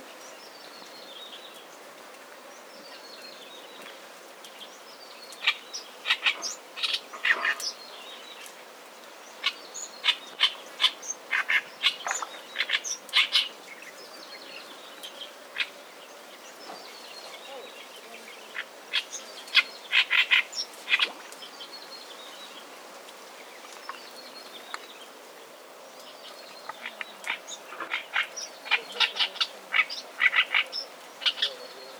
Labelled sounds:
Oriental Reed Warbler (Acrocephalus orientalis)
- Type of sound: song